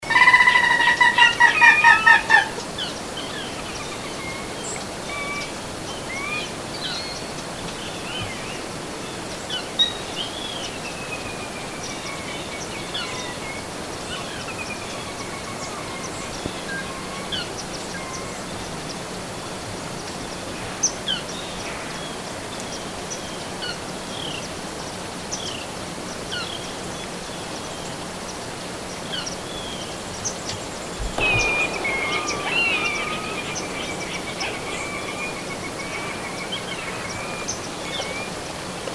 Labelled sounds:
Common Gallinule (Gallinula galeata)
- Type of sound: call, rattle call
- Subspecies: cachinnans
- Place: Bayou La Batre Ponds, ACBT 50, Bayou La Batre, Alabama, United States
- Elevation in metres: 20
- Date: 2010-10-17
- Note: rattle after a shotgun blast from somewhere in the area I cut out